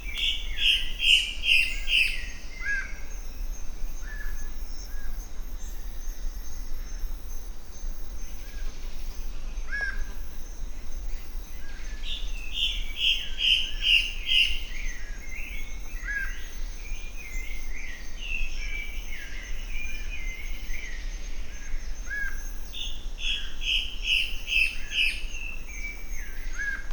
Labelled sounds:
Black-billed Scythebill (Campylorhamphus falcularius)